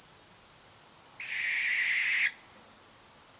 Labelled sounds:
Western Barn Owl (Tyto alba)
- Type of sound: call
- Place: Rodersdorf, Dorneck, Solothurn, Switzerland
- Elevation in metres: 360
- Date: 2020-08-22 21:20